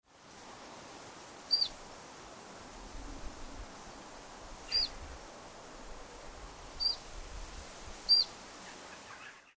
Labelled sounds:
Common Chiffchaff (Phylloscopus collybita)
- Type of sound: call
- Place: Anarita, Paphos, Cyprus
- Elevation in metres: 40
- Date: 2018-11-20 06:30
- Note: Call similar to ssp tristis, albeit high in pitch (4.6 kHz+ from sonogram) and downward inflection, but this was not easy to assess under field conditions. Bird recorded at dawn and thus not possible to establish any colours in plumage